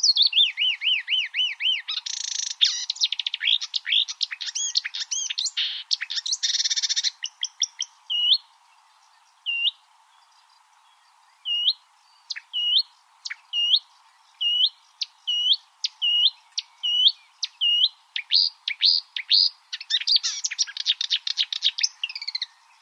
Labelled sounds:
Marsh Warbler (Acrocephalus palustris)
- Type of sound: song